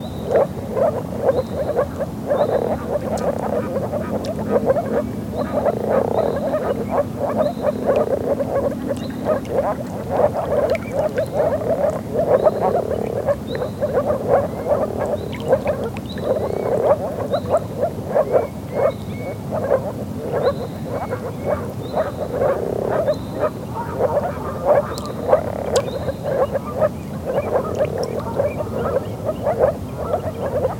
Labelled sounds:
Moor Frog (Rana arvalis)
- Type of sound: advertisement call
- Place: Arrondissement Antwerpen (near Kalmthout), Antwerp, Flanders, Belgium
- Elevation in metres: 10
- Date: 2021-03-03 09:00